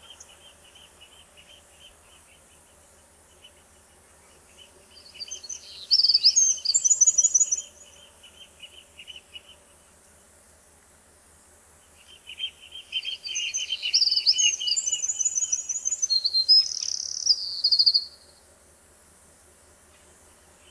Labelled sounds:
Eurasian Wren (Troglodytes troglodytes)
- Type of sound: song